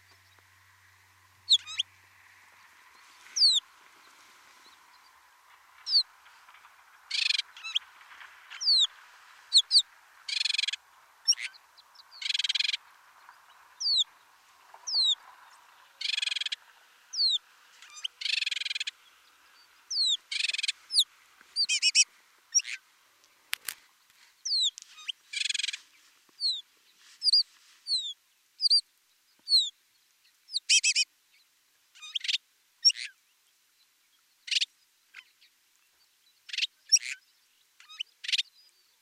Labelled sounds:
White-rumped Snowfinch (Onychostruthus taczanowskii)
- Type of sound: song